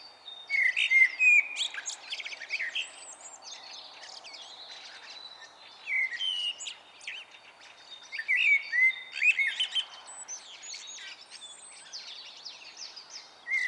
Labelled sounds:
Common Blackbird (Turdus merula)
- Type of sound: song